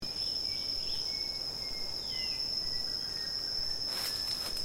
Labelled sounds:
Yellow Longbill (Macrosphenus flavicans)
- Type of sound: song
- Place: Mbam et Djerem National Park, WCS research station for Chimpanzee studies, main camp, Cameroon
- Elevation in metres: 750
- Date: 2019-03-04 09:00
- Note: More cuts of the males in forest interior, but from a different position. However, same habitat conditions